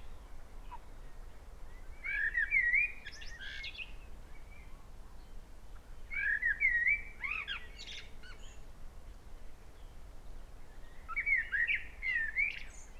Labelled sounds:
Common Blackbird (Turdus merula)
- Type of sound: song